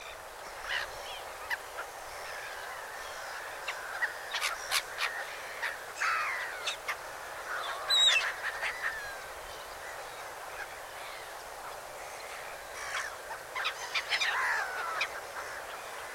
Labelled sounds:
Black-headed Gull (Chroicocephalus ridibundus)
- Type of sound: call, flight call
- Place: Tréflez, Finistère, Bretagne, France
- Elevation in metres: 0
- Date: 2014-08-07 21:00
- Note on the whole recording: Gulls are hunting insects over the dune